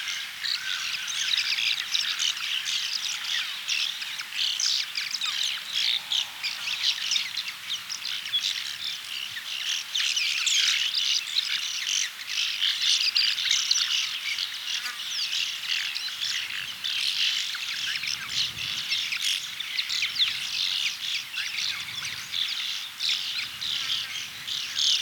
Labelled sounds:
Fairy Martin (Petrochelidon ariel)